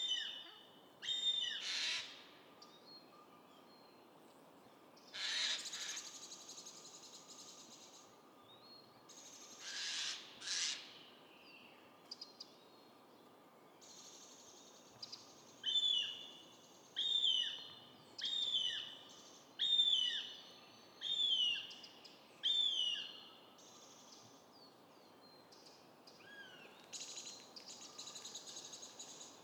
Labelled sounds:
Eurasian Jay (Garrulus glandarius)